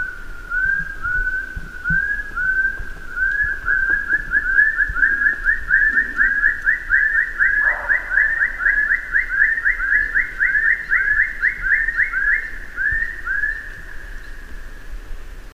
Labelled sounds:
Rufous-throated Partridge (Arborophila rufogularis)
- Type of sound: song